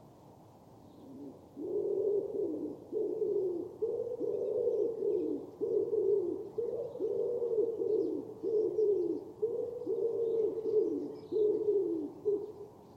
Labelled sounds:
Common Wood Pigeon (Columba palumbus)
- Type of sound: song